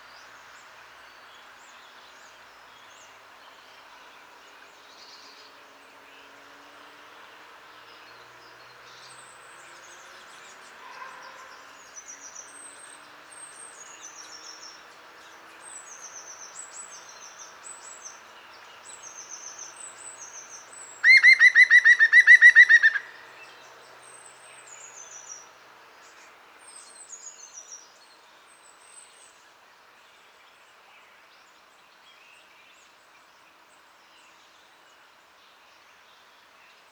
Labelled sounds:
Iberian Green Woodpecker (Picus sharpei)
- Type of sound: song